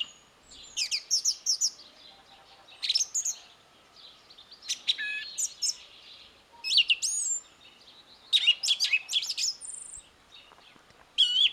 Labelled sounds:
Song Thrush (Turdus philomelos)
- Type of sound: song